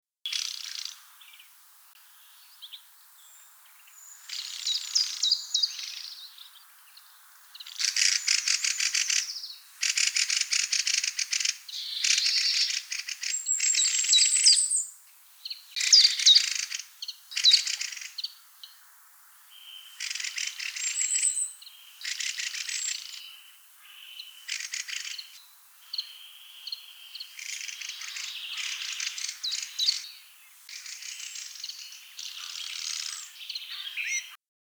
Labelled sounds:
Mistle Thrush (Turdus viscivorus)
- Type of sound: alarm call, call, flight call
- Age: adult
- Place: Waldrand, Feldmark Nord, Hagenheim/Hofstetten, Landsberg am Lech, Oberbayern, Bayern, Germany
- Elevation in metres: 700
- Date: 2020-04-02 10:06